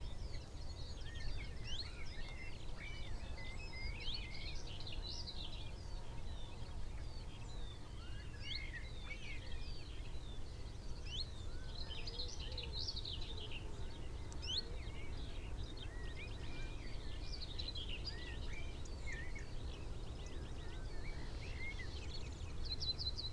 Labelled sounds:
Common Chiffchaff (Phylloscopus collybita)
- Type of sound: call
- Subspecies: collybita
- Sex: female
- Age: adult
- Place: Ryedale District (near Helperthorpe), North Yorkshire, England, United Kingdom
- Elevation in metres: 80
- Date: 2022-06-04 06:48
- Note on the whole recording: Chiffchaff call ... xlr SASS on tripod to Zoom H5 ... unattended time edited from extended recording ... background noise